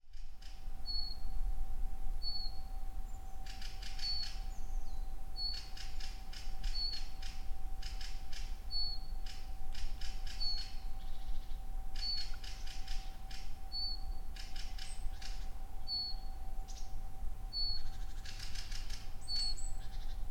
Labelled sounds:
Common Chiffchaff (Phylloscopus collybita)
- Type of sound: call
- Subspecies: tristis
- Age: adult
- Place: Shchuchinskiy, Burabay District, Akmola Province, Kazakhstan
- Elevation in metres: 400
- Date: 2022-07-10 07:00
- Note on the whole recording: Flat 'pee' calls of bird very near nest; also Fieldfare, Hooded Crow and Great Tit calling. Same bird as featured in XC741635 and in XC747602